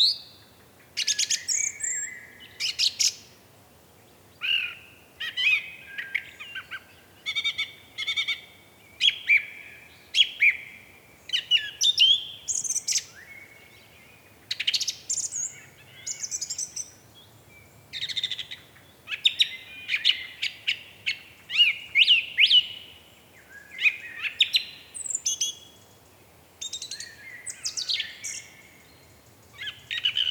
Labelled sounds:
Song Thrush (Turdus philomelos)
- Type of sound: song